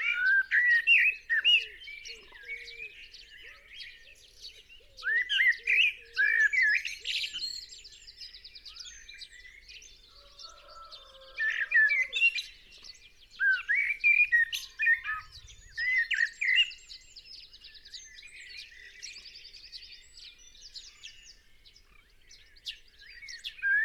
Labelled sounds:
Common Blackbird (Turdus merula)
- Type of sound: song